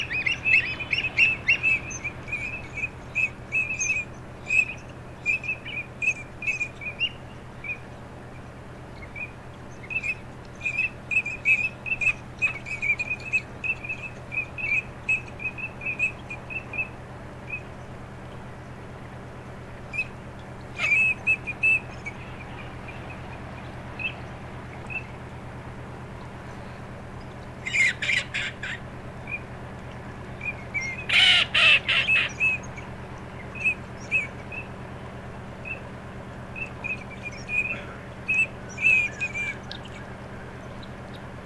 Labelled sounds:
Eurasian Teal (Anas crecca)
- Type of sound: call
- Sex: female, male
- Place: La Faute-sur-Mer, Vendée, Pays de la Loire, France
- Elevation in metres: 0
- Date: 2022-01-01 10:30